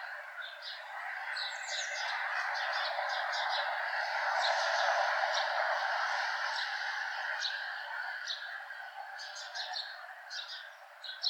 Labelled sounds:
Eurasian Tree Sparrow (Passer montanus)
- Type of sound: song